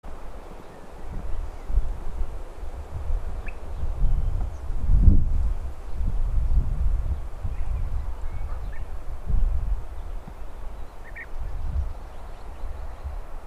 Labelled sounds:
European Bee-eater (Merops apiaster)
- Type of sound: flight call
- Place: lora del río, sevilla, andalucía, Spain
- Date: 2014-05-20
- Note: Mediterranean mixed forest with Pinus Pinea, Quercus Spp, and Olea Europaea, with bush of Cistus Spp., Mirtus Comunis and another species. Bosque mediterráneo de pinos, encinas y olivos con matorral de jara, mirto y otras especies